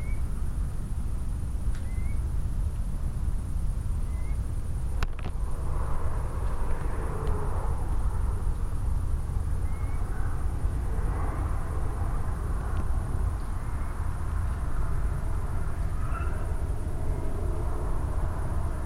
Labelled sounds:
Eurasian Curlew (Numenius arquata)
- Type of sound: nocturnal flight call